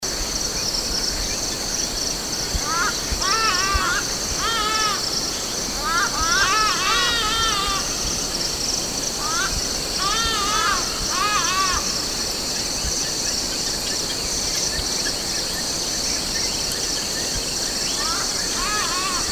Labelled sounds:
Hadada Ibis (Bostrychia hagedash)
- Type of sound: flight call
- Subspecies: brevirostris
- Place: Mole National Park, Ghana
- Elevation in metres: 300
- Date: 2010-03-07